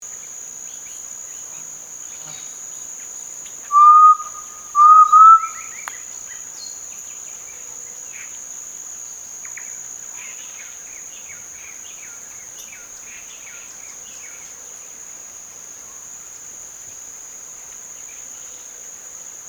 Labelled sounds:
Undulated Tinamou (Crypturellus undulatus)
- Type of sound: song
- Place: Poconé, Mato Grosso, Brazil
- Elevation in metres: 110
- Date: 2017-08-20 08:30
- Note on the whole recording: In understory of gallery forest along road, about 25ft away